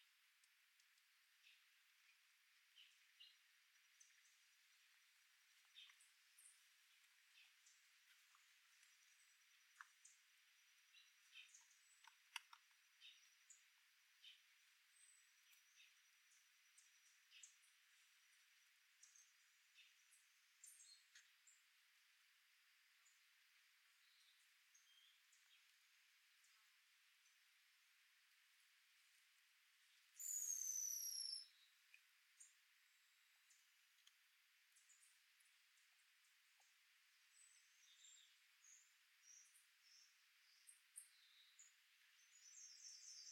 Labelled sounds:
White-whiskered Puffbird (Malacoptila panamensis)
- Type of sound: song